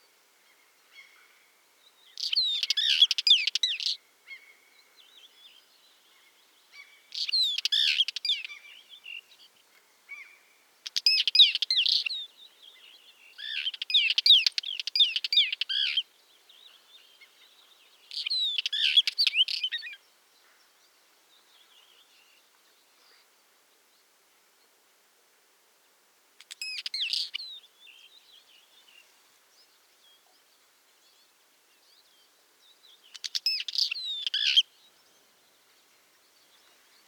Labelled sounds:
Northern Wheatear (Oenanthe oenanthe)
- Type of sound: song